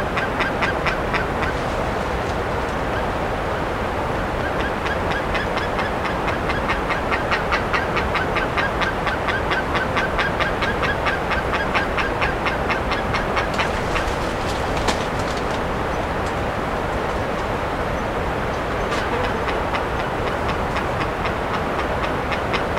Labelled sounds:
Andean Guan (Penelope montagnii)
- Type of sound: call